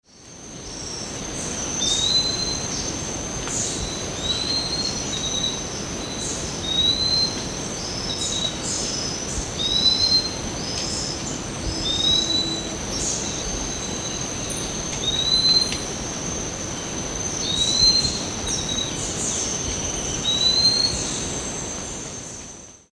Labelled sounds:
Brown-capped Tyrannulet (Ornithion brunneicapillus)
- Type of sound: call
- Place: Esmeraldas: Reserva Jatun Sacha de Bilsa, Ecuador
- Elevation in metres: 550